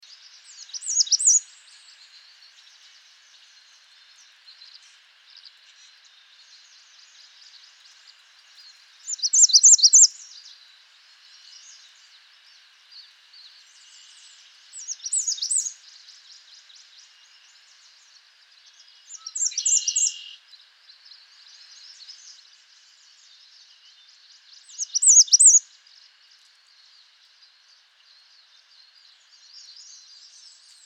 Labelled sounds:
American Redstart (Setophaga ruticilla)
- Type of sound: song
- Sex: male
- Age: adult
- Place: Magee Marsh - boardwalk, Lucas County, Ohio, United States
- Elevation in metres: 170
- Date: 2023-05-15 08:10
- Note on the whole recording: adult male; singing while foraging; migrant